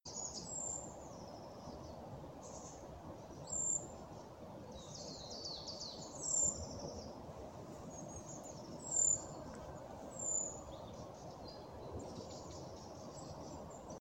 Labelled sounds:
Eurasian Treecreeper (Certhia familiaris)
- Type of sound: call
- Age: adult
- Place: Darda, Općina Darda, Osijek-Baranja County, Croatia
- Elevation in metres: 90
- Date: 2022-02-10 08:30